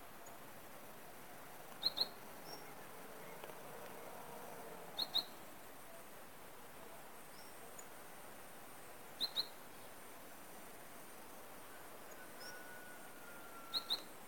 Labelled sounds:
Yellow-throated Euphonia (Euphonia hirundinacea)
- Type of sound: call